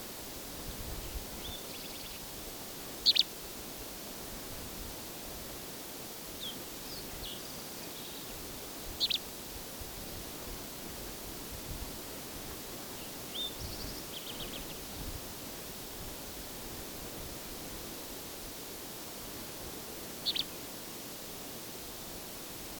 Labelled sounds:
American Grey Flycatcher (Empidonax wrightii)
- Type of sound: song
- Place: Bear Canyon, Pryor Mountains, Carbon County, Montana, United States
- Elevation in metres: 1600
- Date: 2017-05-20 09:14